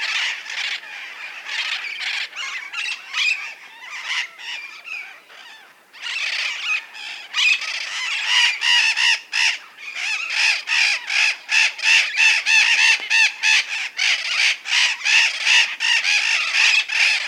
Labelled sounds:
Slender-billed Parakeet (Enicognathus leptorhynchus)